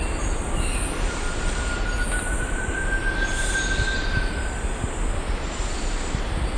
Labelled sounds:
Black-headed Antthrush (Formicarius nigricapillus)
- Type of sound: song
- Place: Nusagandi NP 600 -, Panama
- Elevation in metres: 1700
- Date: 1995-04-16